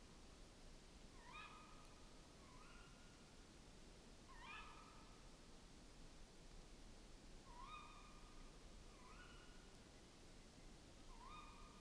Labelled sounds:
Tawny Owl (Strix aluco)
- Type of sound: song